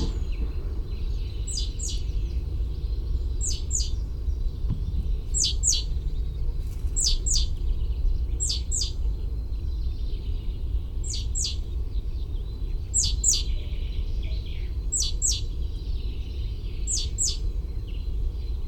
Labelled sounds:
Great Tit (Parus major)
- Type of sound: call